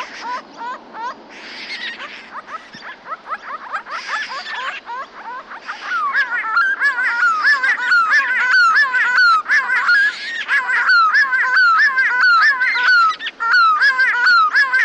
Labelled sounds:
Grey-crowned Babbler (Pomatostomus temporalis)
- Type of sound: song